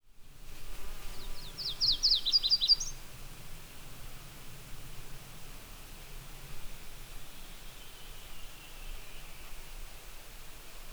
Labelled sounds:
Virginia's Warbler (Leiothlypis virginiae)
- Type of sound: song
- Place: Kanarraville, Iron County, Utah, United States
- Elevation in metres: 1700
- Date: 2024-04-17 12:38